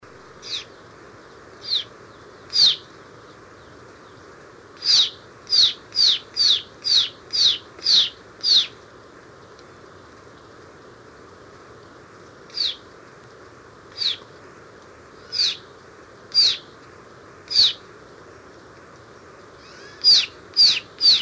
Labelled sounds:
Turquoise Jay (Cyanolyca turcosa)
- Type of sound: call
- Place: Cotopaxi: Las Palmas, Ecuador
- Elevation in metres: 2300
- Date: 1998-04-30 16:50